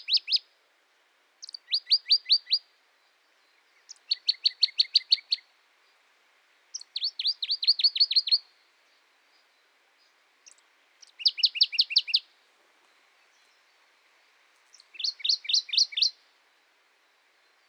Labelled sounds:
Dusky Warbler (Phylloscopus fuscatus)
- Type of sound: song